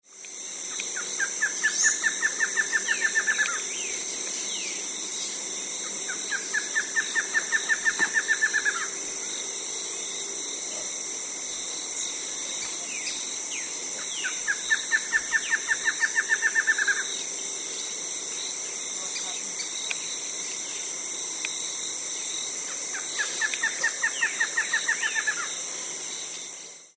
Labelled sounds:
Bar-crested Antshrike (Thamnophilus multistriatus)
- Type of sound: song
- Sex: male
- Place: Reserva Natural Cauquitá, Colombia
- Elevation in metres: 1100
- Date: 2019-03-11 16:00